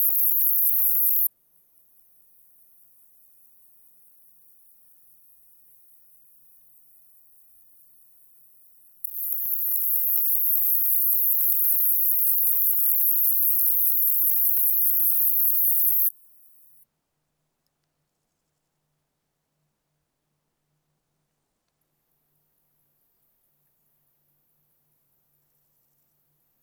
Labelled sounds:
Fat-bellied Saddle Bush-cricket (Pycnogaster jugicola)
- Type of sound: calling song